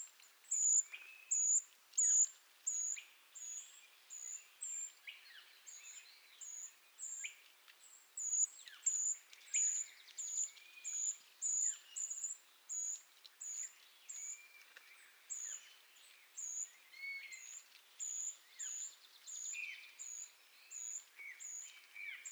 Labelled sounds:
Brown Creeper (Certhia americana)
- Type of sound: call